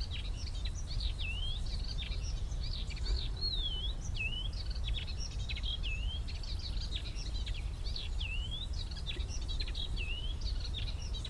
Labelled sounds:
Melodious Warbler (Hippolais polyglotta)
- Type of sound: Various songs types